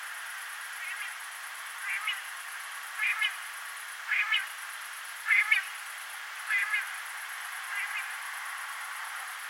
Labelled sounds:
Common Quail (Coturnix coturnix)
- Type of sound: nocturnal flight call
- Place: Bremerhaven, Bremen, Germany
- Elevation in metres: 10
- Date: 2022-07-19 02:00